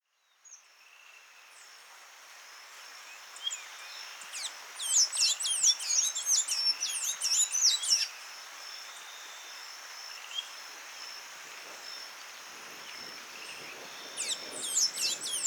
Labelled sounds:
Blue-grey Tanager (Thraupis episcopus)
- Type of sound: song
- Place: Bosque La Meseta, Vereda San José de Suaita, Suaita, Santander, Colombia
- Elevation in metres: 1800
- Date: 2014-07-02 17:10
- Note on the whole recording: Reference: 1819